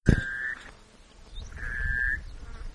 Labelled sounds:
Brubru (Nilaus afer)
- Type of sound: call
- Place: Klerksdorp, Southern DC, North West, South Africa
- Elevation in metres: 1400
- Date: 2014-03-13 14:30
- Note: Slightly different call to normal. Near farm dam with acacia thornveld